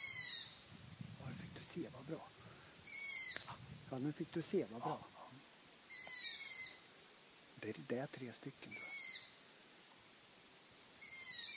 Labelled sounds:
Long-eared Owl (Asio otus)
- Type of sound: begging call